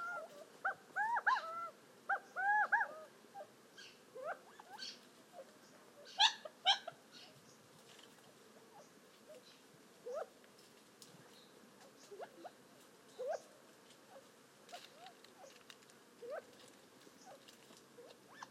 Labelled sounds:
Gambel's Quail (Callipepla gambelii)
- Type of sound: call